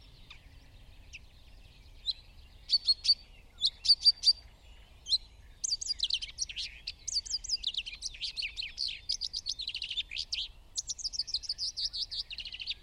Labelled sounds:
Red-backed Shrike (Lanius collurio)